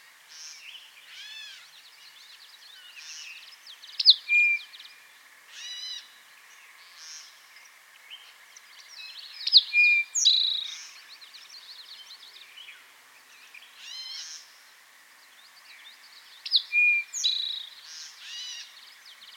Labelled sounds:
Eastern Towhee (Pipilo erythrophthalmus)